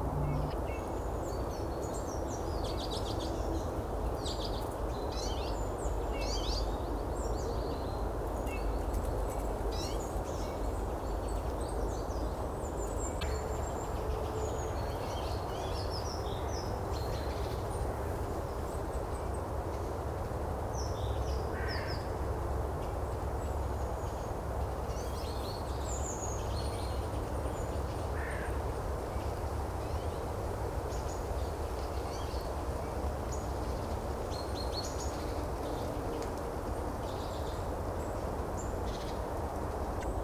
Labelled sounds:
Common Redpoll (Acanthis flammea)